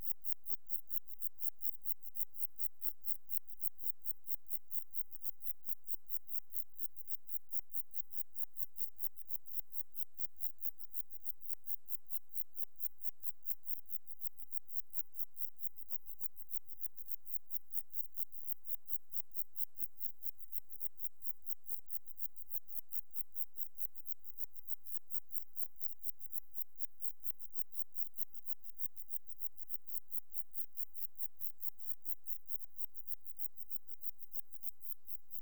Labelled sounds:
Basque Bush-cricket (Zeuneriana abbreviata)
- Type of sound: calling song